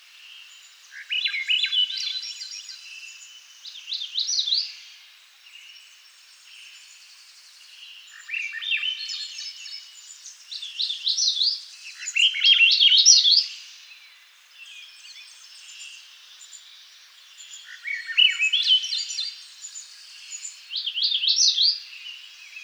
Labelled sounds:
Magnolia Warbler (Setophaga magnolia)
- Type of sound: song